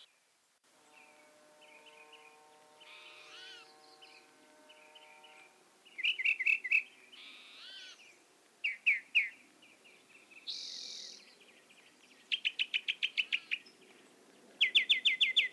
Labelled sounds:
Northern Mockingbird (Mimus polyglottos)
- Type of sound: song